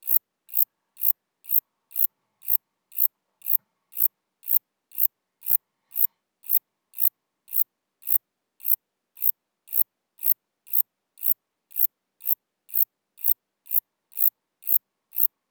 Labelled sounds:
Basque Bush-cricket (Zeuneriana abbreviata)
- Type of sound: calling song